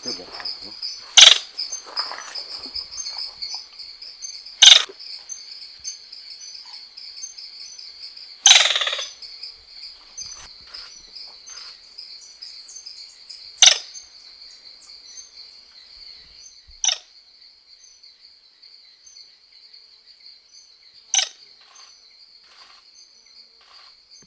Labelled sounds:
Blue Coua (Coua caerulea)
- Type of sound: alarm call